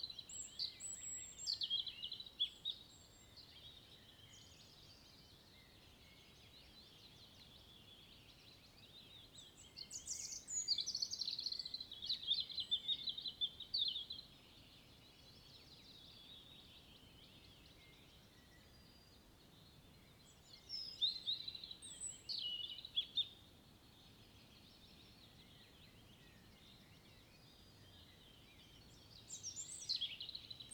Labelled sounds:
European Robin (Erithacus rubecula)
- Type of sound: song